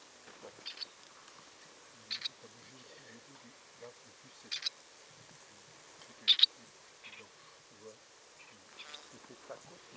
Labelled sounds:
Daurian Partridge (Perdix dauurica)
- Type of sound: song
- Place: Argalant, Töv, Mongolia
- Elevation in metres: 1400
- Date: 2022-09-09 18:00